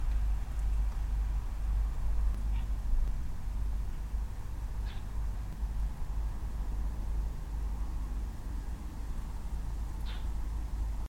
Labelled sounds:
Jack Snipe (Lymnocryptes minimus)
- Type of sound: nocturnal flight call
- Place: Jarrow, County Durham, Great Britain, United Kingdom
- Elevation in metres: 30
- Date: 2020-10-18 00:53